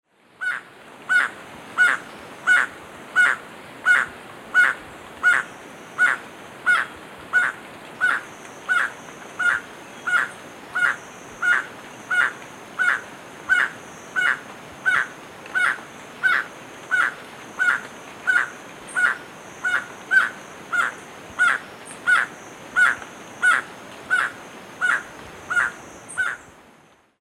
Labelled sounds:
Crimson-rumped Toucanet (Aulacorhynchus haematopygus)
- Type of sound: song
- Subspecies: sexnotatus
- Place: Pichincha: Mindo area, Ecuador
- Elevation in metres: 1250